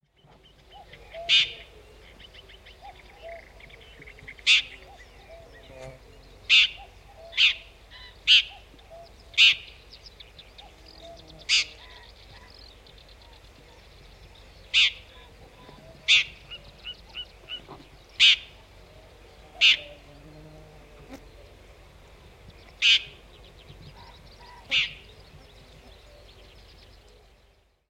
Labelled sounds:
Brown Shrike (Lanius cristatus)
- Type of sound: call
- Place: Muraviovka Park, Russian Federation
- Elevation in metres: 120
- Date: 2016-05-31 17:33